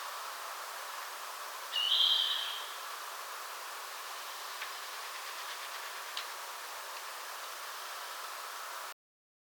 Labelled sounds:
Water Rail (Rallus aquaticus)
- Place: Arrondissement de Caen (near Feuguerolles-Bully), Calvados, Normandie, France
- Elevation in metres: 60
- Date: 2021-10-09 03:10